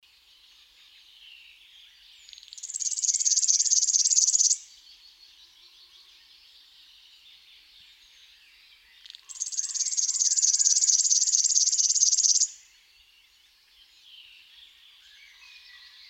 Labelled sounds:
River Warbler (Locustella fluviatilis)
- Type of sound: song
- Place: Östhammar, Uppsala County, Sweden
- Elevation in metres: 10
- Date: 2014-06-08 04:50
- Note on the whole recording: The bird was sitting 10-15 m up in the canopy of an Alnus